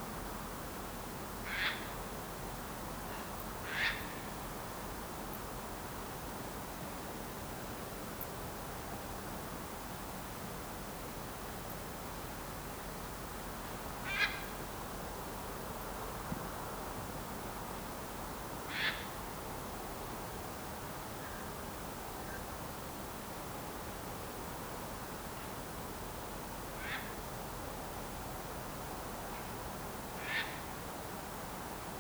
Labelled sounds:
Purple Heron (Ardea purpurea)
- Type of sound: nocturnal flight call